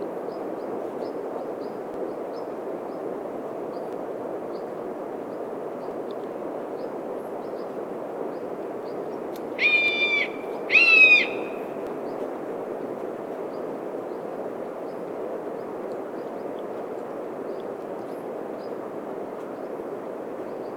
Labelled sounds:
Northern Goshawk (Accipiter gentilis)
- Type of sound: call